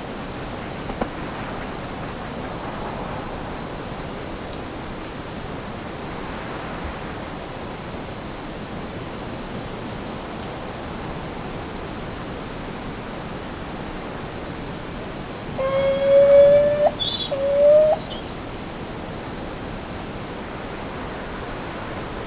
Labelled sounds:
Magenta Petrel (Pterodroma magentae)
- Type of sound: flight call